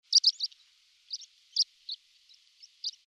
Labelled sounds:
Meadow Pipit (Anthus pratensis)
- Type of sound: flight call
- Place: Gmina Rząśnik (near Rząśnik), wyszkowski, mazowieckie, Poland
- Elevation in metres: 90
- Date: 2016-09-30 19:00
- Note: second type of flight call - call on migration